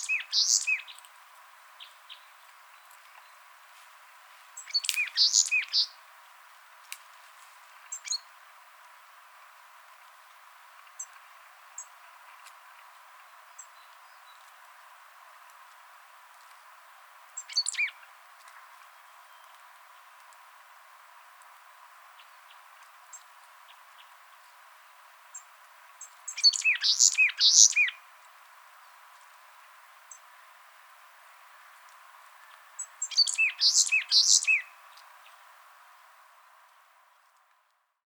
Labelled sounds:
Willow Tit (Poecile montanus)